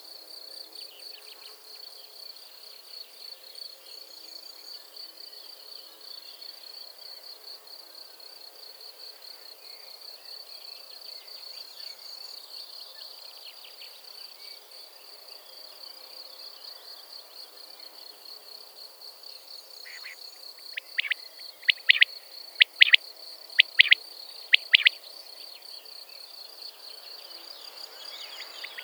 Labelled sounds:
Common Quail (Coturnix coturnix)
- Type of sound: song